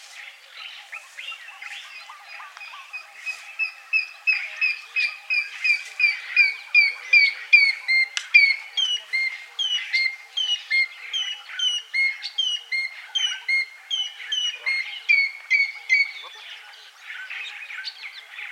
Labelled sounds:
African Grey Hornbill (Lophoceros nasutus)
- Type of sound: song
- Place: Pointe Saint-Georges, Oussouye, Casamance, Senegal
- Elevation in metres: 10
- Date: 2023-02-08 10:00